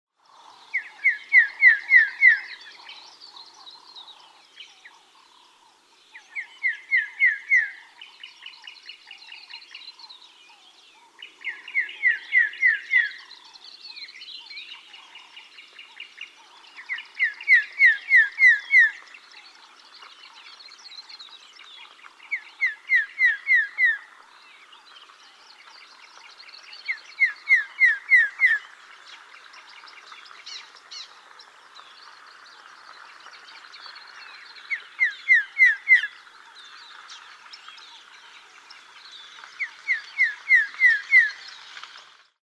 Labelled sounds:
Olive Bushshrike (Chlorophoneus olivaceus)
- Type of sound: song
- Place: Bontebok National Park, Swellendam, Western Cape, South Africa
- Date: 2017-09-29 08:00